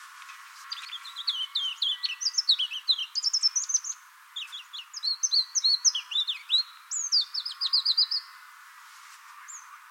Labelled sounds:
Pallas's Leaf Warbler (Phylloscopus proregulus)
- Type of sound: song
- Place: Haarlem, Haarlem, Noord-Holland, Netherlands
- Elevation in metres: 10
- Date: 2019-04-05 11:59